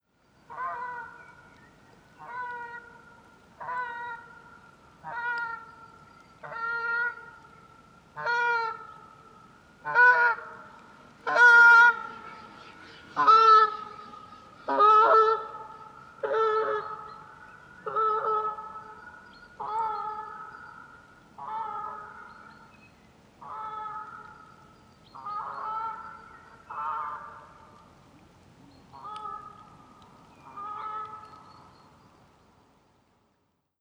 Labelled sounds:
Canada Goose (Branta canadensis)
- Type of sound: flight call
- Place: Skärjavan, Rönnholm, Nordmaling Municipality, Västerbottens län, Sweden
- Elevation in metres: 10
- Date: 2021-04-25 20:00